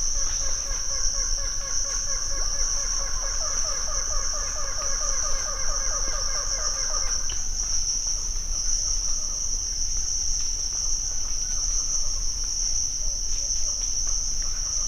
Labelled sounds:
Cryptic Forest Falcon (Micrastur mintoni)